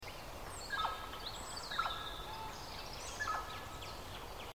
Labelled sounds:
Eurasian Jay (Garrulus glandarius)
- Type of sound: call
- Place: Enschede, Enschede, Overijssel, Netherlands
- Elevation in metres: 5
- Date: 2019-03-23 11:30